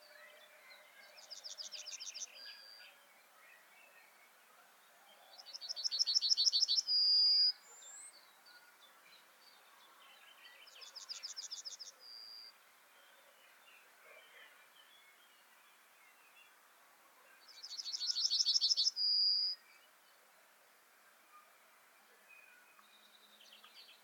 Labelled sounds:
Yellowhammer (Emberiza citrinella)
- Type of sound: song